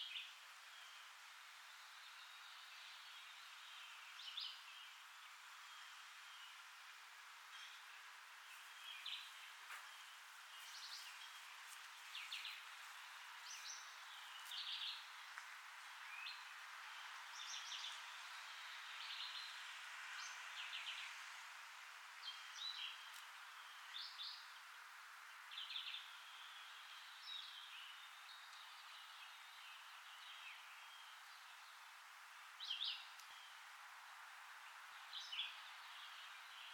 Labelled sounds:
Red-eyed Vireo (Vireo olivaceus)
- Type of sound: song